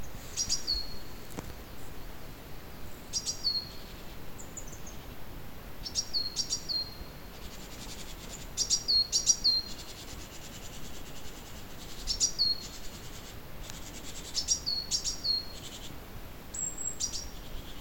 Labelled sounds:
Great Tit (Parus major)
- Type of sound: call
- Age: adult
- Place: Campochiaro, Province of Campobasso, Molise, Italy
- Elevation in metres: 1500
- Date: 2022-12-23 09:30